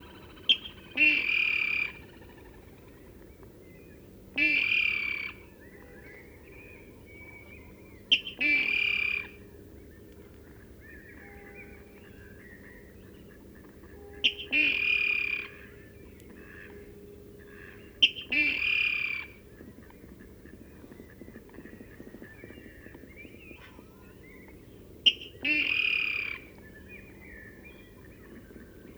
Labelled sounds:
Water Rail (Rallus aquaticus)
- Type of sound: call
- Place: Faxfleet, East Riding of Yorkshire, England, United Kingdom
- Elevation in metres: 0
- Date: 2021-04-17 05:00